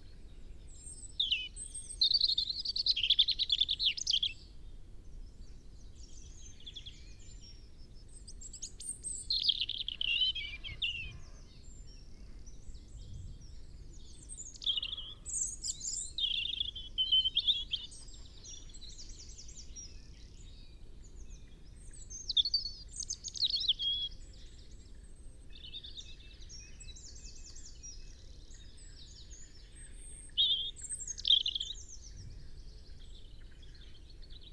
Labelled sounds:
European Robin (Erithacus rubecula)
- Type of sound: song